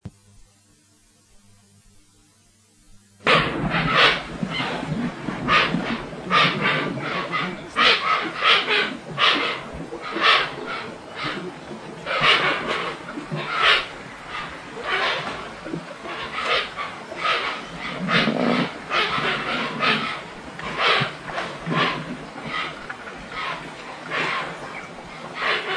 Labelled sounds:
Hoatzin (Opisthocomus hoazin)
- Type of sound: alarm call, call
- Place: Acoima, Delta Amacuro, Venezuela
- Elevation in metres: 0
- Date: 2007-05-21 16:00
- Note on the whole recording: Calls of a group in riparian plants along Caño Acoima. Recorded from a boat